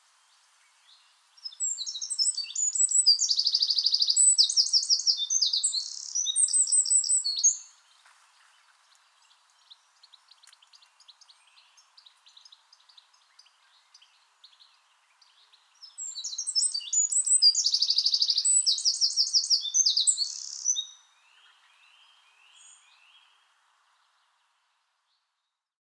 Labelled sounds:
Eurasian Wren (Troglodytes troglodytes)
- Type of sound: song